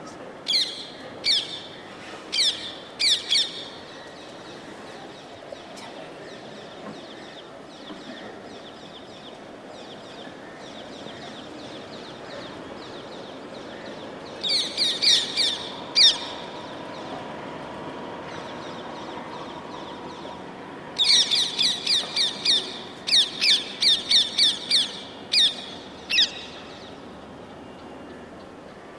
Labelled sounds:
Rose-ringed Parakeet (Psittacula krameri)
- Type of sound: call
- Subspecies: manillensis
- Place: Kothrud, Pune, Maharashtra, India
- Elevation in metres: 600
- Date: 2011-01-18 10:40